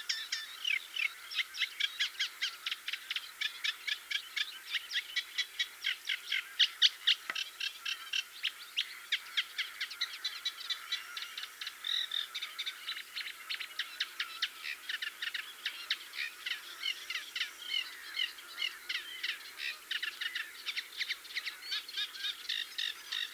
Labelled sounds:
Eurasian Reed Warbler (Acrocephalus scirpaceus)
- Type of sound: song